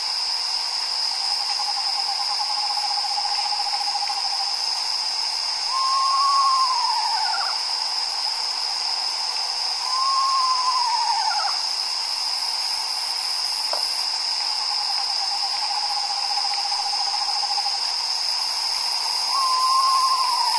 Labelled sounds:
Eastern Screech Owl (Megascops asio)
- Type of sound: song